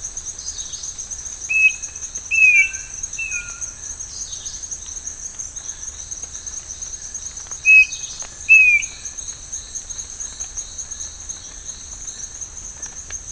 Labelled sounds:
Chestnut-backed Antbird (Poliocrania exsul)
- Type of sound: song